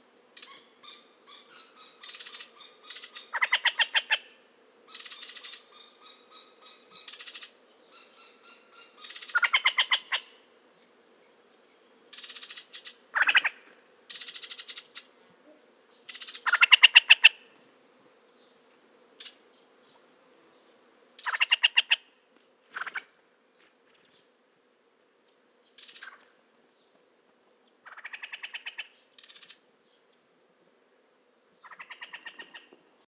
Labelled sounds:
Elegant Trogon (Trogon elegans)
- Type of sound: call